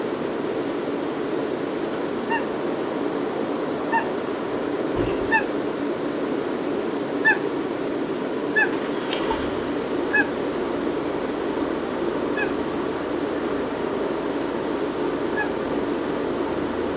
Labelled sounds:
Eurasian Coot (Fulica atra)
- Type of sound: nocturnal flight call
- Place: Uppsala, Uppsala, Uppsala län, Sweden
- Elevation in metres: 30
- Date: 2022-04-02 00:39
- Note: Nocmig in suburban Uppsala using Telinga mono parabolic and Zoom F2